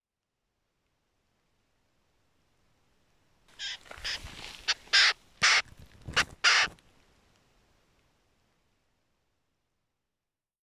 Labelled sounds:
Elliot's Storm Petrel (Oceanites gracilis)
- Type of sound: song
- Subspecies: gracilis
- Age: adult
- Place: Pampa Hermosa, Tarapacá, Chile
- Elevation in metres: 900
- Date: 2020-01-06 23:30
- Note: An incubating adult called from inside a burrow in a saltpeter crevice, after a chick call, obtained a while before (XC573889), was played